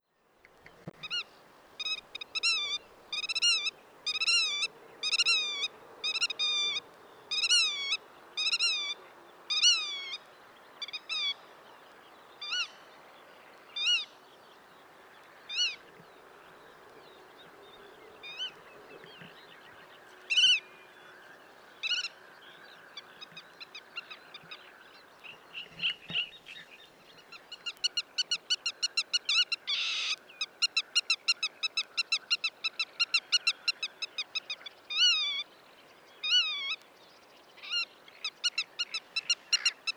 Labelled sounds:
Black-tailed Godwit (Limosa limosa)
- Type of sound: call, song
- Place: Piirumi, Häädemeeste Parish, Pärnu maakond, Estonia
- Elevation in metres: 0
- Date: 2022-05-23 11:30